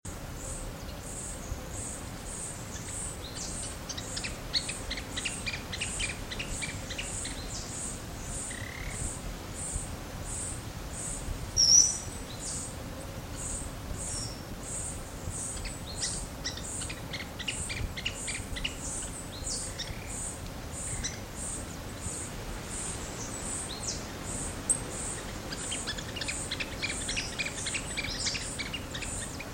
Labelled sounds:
Yellow Tyrannulet (Capsiempis flaveola)
- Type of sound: song
- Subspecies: cerula
- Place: Mata de Caña, 14 km W and 21 km S Mantecal, Apure, Venezuela
- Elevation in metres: 82
- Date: 1984-12-10